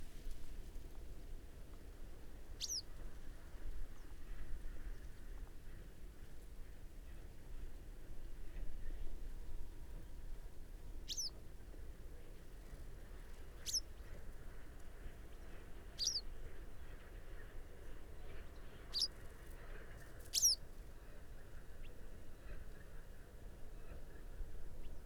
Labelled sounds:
Western Yellow Wagtail (Motacilla flava)
- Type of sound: call, flight call
- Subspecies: flavissima
- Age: adult
- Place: Ryedale District (near West Lutton), North Yorkshire, England, United Kingdom
- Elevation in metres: 110
- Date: 2020-07-29 06:35